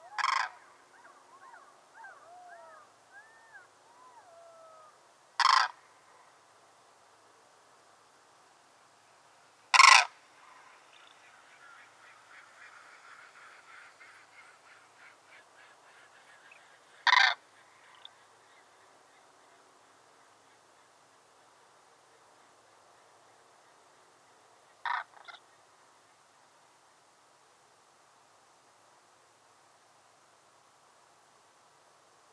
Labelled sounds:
Demoiselle Crane (Grus virgo)
- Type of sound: nocturnal flight call